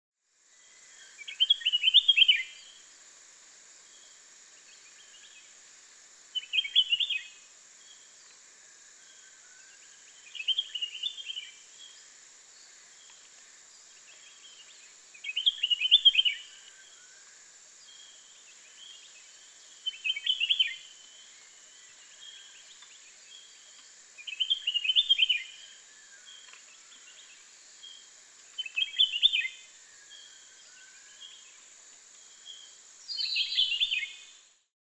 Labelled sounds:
Spectacled Bulbul (Ixodia erythropthalmos)
- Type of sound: song
- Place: Kawag Danum, Sabah, Borneo, Malaysia
- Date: 2017-02-14 17:00